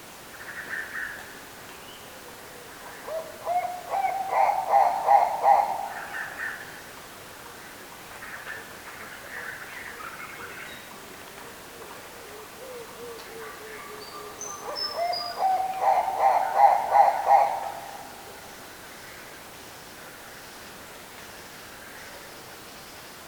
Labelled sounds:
Livingstone's Turaco (Tauraco livingstonii)
- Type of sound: song